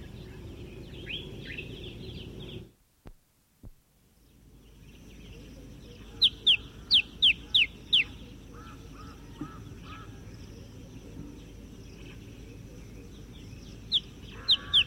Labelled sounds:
Splendid Sunbird (Cinnyris coccinigastrus)
- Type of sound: song